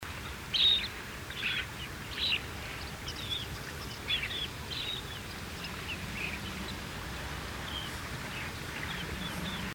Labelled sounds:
Dunlin (Calidris alpina)
- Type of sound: flight call
- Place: Fraga, Baix Cinca, Aragó, Spain
- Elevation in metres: 100
- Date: 2023-12-02 10:30
- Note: Group in flight